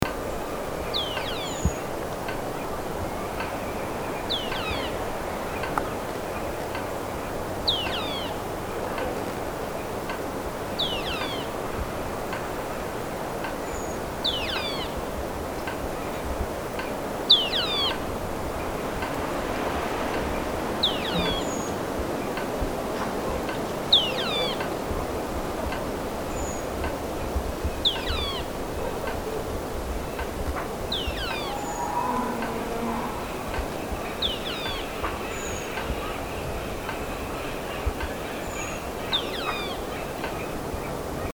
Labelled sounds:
Long-tailed Cinclodes (Cinclodes pabsti)
- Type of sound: call
- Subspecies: pabsti
- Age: adult
- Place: Urupema. Pousada Rio dos Touros, Santa Catarina, Brazil
- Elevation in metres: 1400
- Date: 2022-05-14 07:30